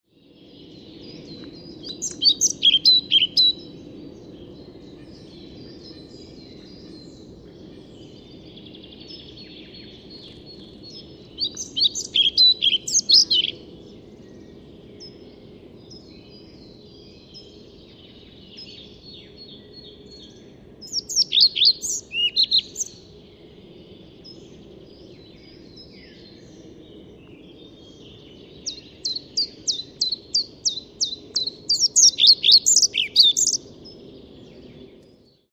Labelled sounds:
European Pied Flycatcher (Ficedula hypoleuca)
- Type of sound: song
- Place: Viernheimer Heide, Germany
- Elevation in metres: 97
- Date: 2011-04-20 10:00
- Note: grey-brown male, singing near a nest box